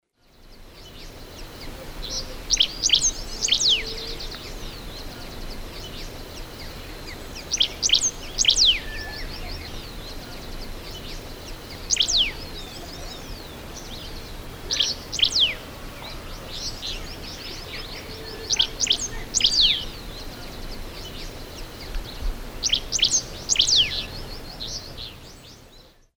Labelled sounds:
Collared Warbling Finch (Poospiza hispaniolensis)
- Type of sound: song
- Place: Loja: 26 km S Cariamanga, Ecuador
- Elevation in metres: 1400